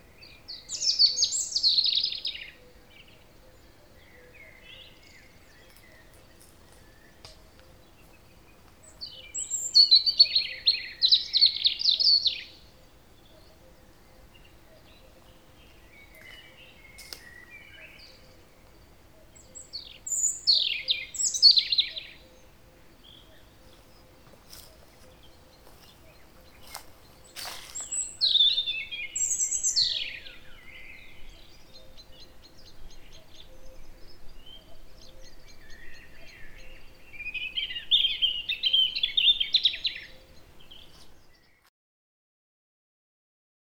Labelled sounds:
European Robin (Erithacus rubecula)
- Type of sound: song